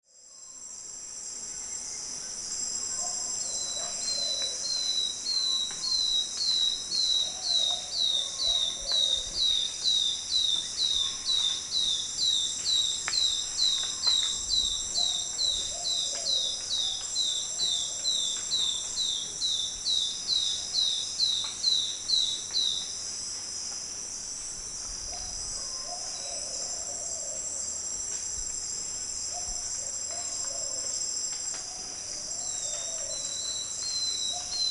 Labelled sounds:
Rufous-bellied Antwren (Isleria guttata)
- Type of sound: song
- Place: Sinnamary, route de St Elie, French Guiana
- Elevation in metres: 5
- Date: 2011-06-02